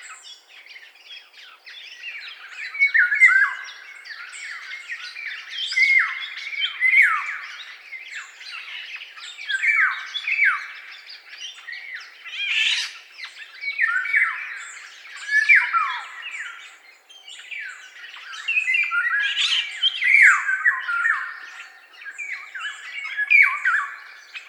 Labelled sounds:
Eurasian Golden Oriole (Oriolus oriolus)